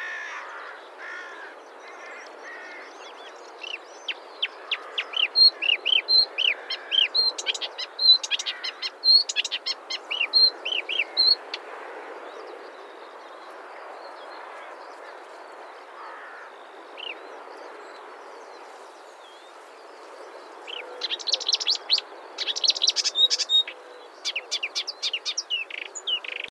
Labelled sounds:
Marsh Warbler (Acrocephalus palustris)
- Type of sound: song